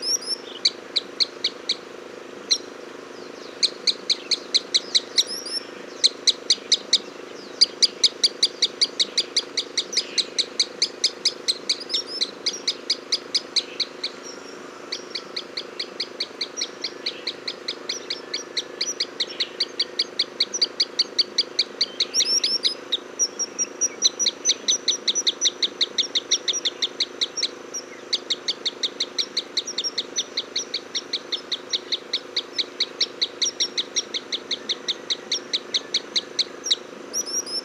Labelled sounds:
Green Sandpiper (Tringa ochropus)
- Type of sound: call